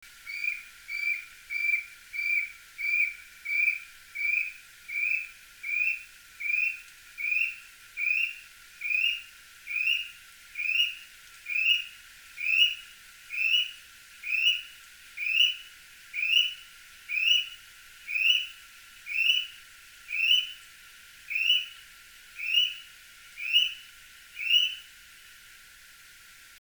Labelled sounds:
Little Spotted Kiwi (Apteryx owenii)
- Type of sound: Song
- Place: Tiritiri Matangi Island, New Zealand
- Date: 2005-01-06